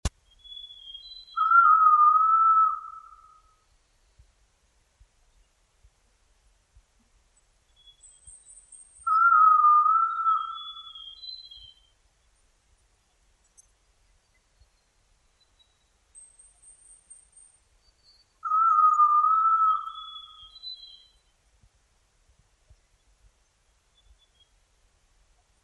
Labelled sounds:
Sumatran Ground Cuckoo (Carpococcyx viridis)
- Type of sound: song
- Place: Way Titias, Bukit Barisan Selatan NP, Lampung, Sumatra, Indonesia
- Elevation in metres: 1000
- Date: 2007-03-24 06:00
- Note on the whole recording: This is the same recording as XC37882, with the sound of the stream digitally removed